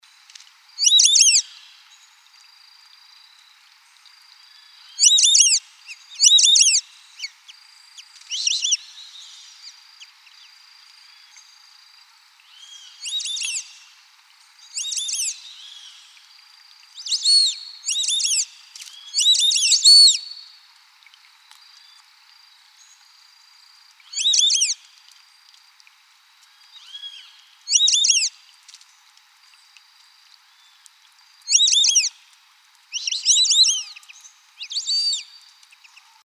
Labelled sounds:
White-faced Whistling Duck (Dendrocygna viduata)
- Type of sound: Chorus
- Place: Inhotim, Brumadinho, Minas Gerais State, Brazil
- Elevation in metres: 750
- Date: 2008-03-18
- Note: Several individuals